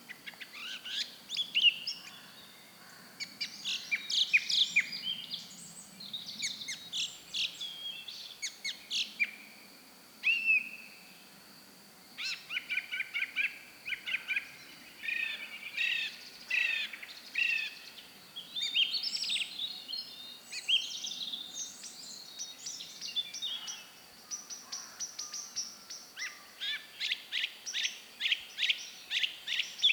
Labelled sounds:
Song Thrush (Turdus philomelos)
- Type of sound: song